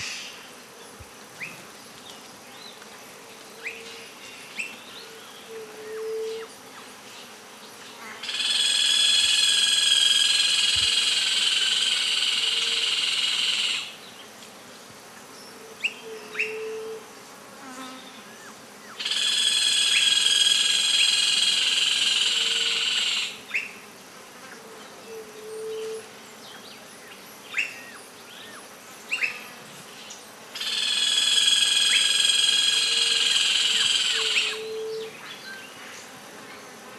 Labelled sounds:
Grey-crowned Woodpecker (Colaptes auricularis)
- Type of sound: call